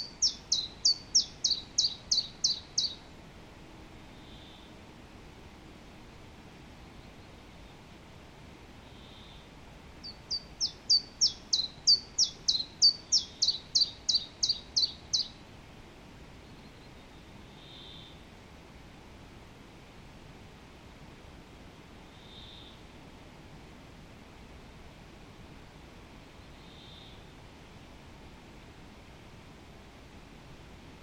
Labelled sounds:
Common Chiffchaff (Phylloscopus collybita)
- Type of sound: song